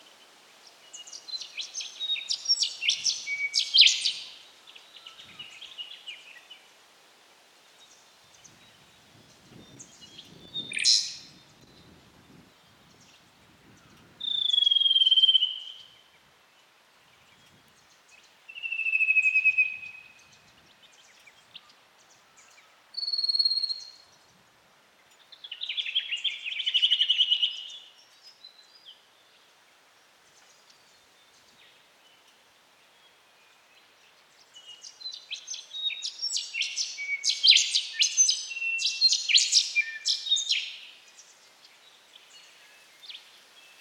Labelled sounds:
Rufous Songlark (Cincloramphus mathewsi)
- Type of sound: song